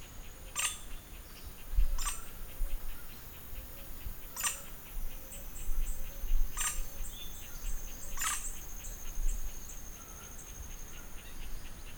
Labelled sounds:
Crimson-crested Woodpecker (Campephilus melanoleucos)
- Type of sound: song